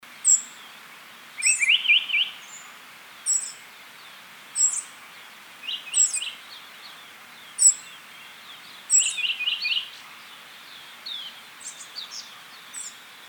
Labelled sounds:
African Dusky Flycatcher (Muscicapa adusta)
- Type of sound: call
- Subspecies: adusta
- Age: adult
- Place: Kirstenbosch Botanical Garden, Cape Town, Western Cape, South Africa
- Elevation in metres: 130
- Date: 2019-10-17 10:06